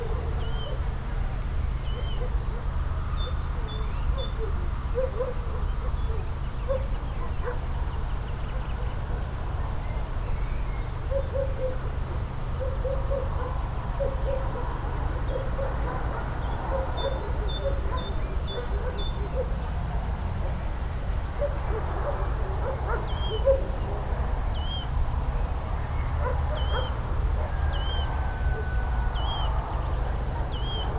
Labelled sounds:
Wood Warbler (Phylloscopus sibilatrix)
- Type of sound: call
- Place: Trento, Trentino, Trentino-Alto Adige, Italy
- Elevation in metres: 600
- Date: 2020-04-19 10:15